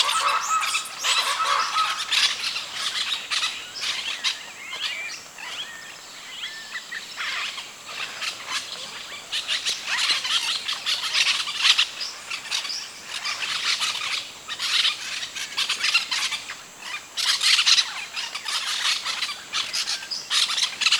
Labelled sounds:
Brown-throated Parakeet (Eupsittula pertinax)
- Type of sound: song